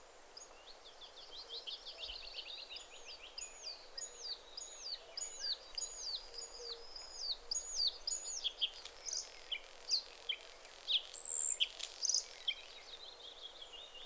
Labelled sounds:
Bluethroat (Luscinia svecica)
- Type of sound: song
- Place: Mścichy, Gmina Radziłów, grajewski, podlaskie, Poland
- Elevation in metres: 100
- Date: 2019-04-30 13:20